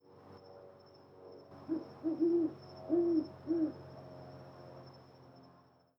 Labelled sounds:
Great Horned Owl (Bubo virginianus)
- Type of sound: song
- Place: Avon Park, Highlands County, Florida, United States
- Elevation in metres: 50
- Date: 2016-10-23 20:30
- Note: Recorded using Nokia Lumia 635 with Audio Recorder Hifi app; edited with Audacity to reduce sound of airplane in background